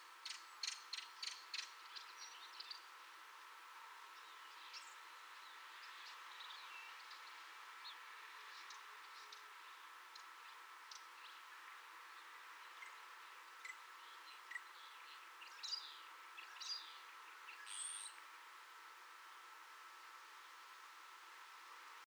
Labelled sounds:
Spotless Starling (Sturnus unicolor)
- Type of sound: song